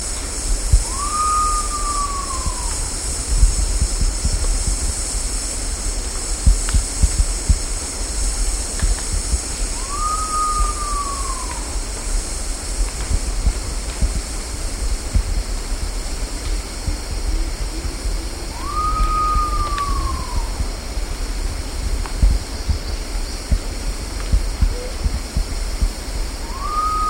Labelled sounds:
Pheasant Pigeon (Otidiphaps nobilis)
- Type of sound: song
- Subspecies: nobilis
- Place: Mile 50, Freeport, Papua, Indonesia
- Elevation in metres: 650
- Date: 1997-01-07 10:21